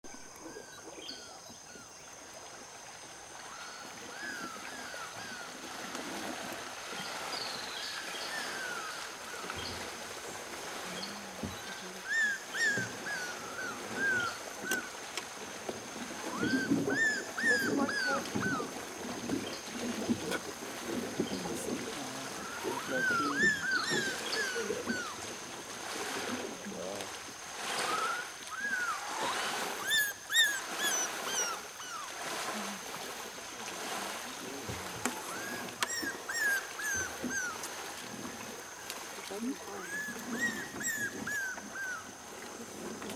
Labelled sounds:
Stork-billed Kingfisher (Pelargopsis capensis)
- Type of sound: song
- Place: Lower Kinabatangan River, Sabah, Borneo, Malaysia
- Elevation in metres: 10
- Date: 2005-08-28 09:00
- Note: Floating down the Kinabatangan River, watching and listening to two Stork-billed Kingfishers. Original recording taken from the video